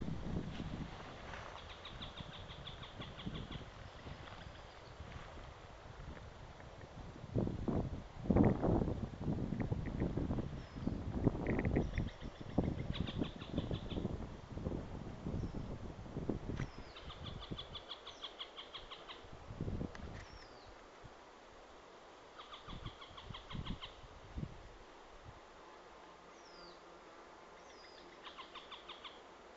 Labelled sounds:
Montagu's Harrier (Circus pygargus)
- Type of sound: begging call, flight call
- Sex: male
- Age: juvenile
- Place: Morgaushskiy rayon, Chuvashia, Russian Federation
- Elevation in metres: 140
- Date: 2013-07-24 10:30